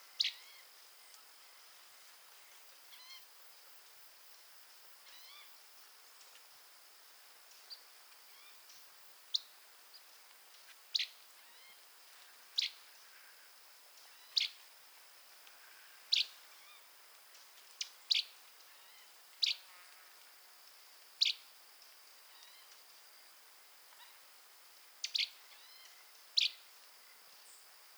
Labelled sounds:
American Grey Flycatcher (Empidonax wrightii)